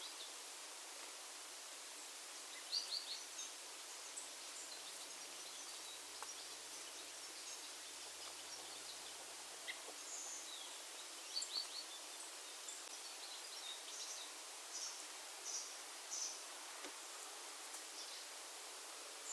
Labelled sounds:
Redwing (Turdus iliacus)
- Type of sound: call